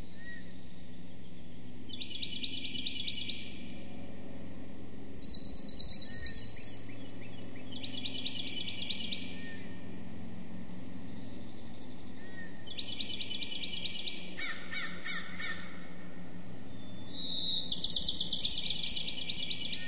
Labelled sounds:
Bachman's Sparrow (Peucaea aestivalis)
- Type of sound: song